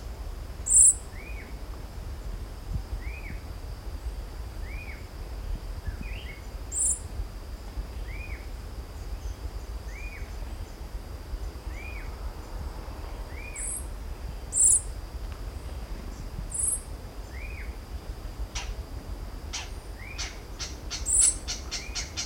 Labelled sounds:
Yellow-whiskered Bush Tanager (Chlorospingus parvirostris)
- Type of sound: call